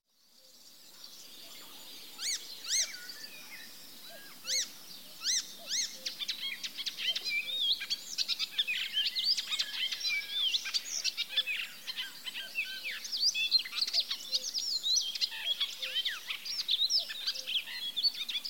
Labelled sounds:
Icterine Warbler (Hippolais icterina)
- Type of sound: song
- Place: Suure-Jaani Parish, Viljandi maakond, Estonia
- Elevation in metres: 30
- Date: 2017-05-14 06:30